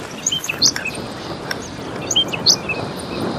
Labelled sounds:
Correndera Pipit (Anthus correndera)
- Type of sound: flight call, song
- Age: adult
- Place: Mostardas, Rio Grande do Sul, Brazil
- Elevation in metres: 10
- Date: 2021-11-09 15:51